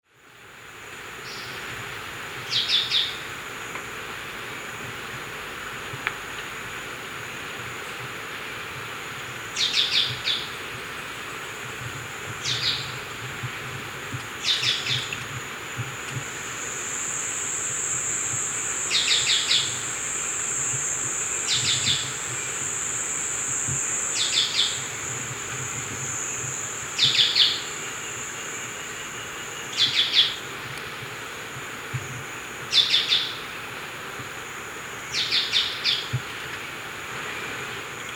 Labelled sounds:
Choco Tapaculo (Scytalopus chocoensis)
- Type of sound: call
- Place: Esmeraldas: 2.7 km SSE Alto Tambo, Ecuador
- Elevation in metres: 870
- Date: 1997-04-17 15:15